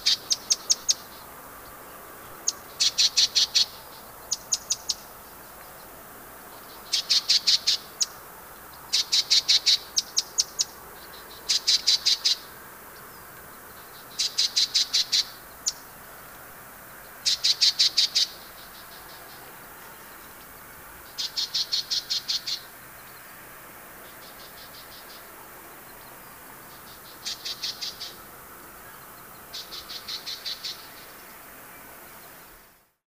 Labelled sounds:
Black-tailed Gnatcatcher (Polioptila melanura)
- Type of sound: song